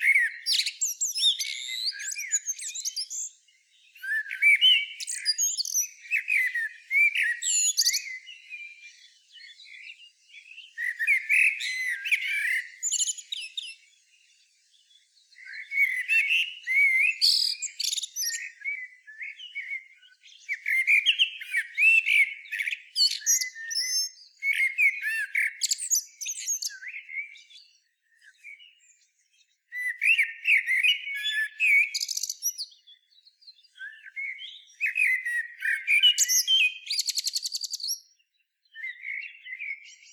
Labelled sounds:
Common Blackbird (Turdus merula)
- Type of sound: song